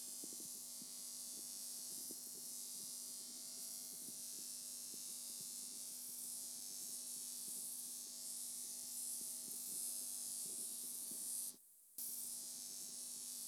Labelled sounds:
Stripe-winged Grasshopper (Stenobothrus lineatus)
- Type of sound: calling song